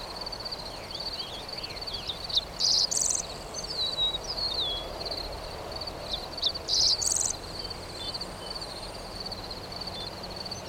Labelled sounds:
Dickcissel (Spiza americana)
- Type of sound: song